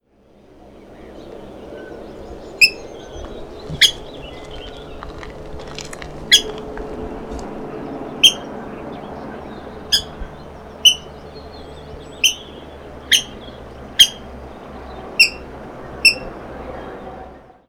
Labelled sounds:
Water Rail (Rallus aquaticus)
- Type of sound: call
- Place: Broadland (near Strumpshaw), Norfolk, England, United Kingdom
- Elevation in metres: 0
- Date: 2017-05-11 07:30